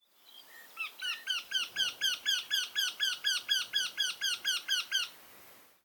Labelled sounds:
Eurasian Wryneck (Jynx torquilla)
- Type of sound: song
- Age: adult
- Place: Kvalheim, Alver, Vestland, Norway
- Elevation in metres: 10
- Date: 2023-05-03 10:00